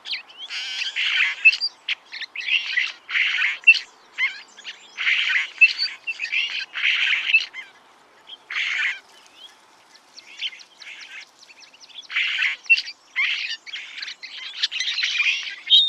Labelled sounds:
Cape Sugarbird (Promerops cafer)
- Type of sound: song